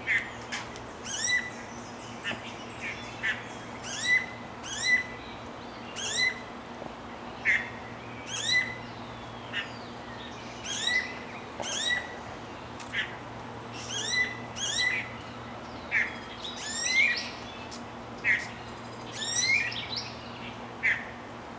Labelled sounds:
White-throated Thrush (Turdus assimilis)
- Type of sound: song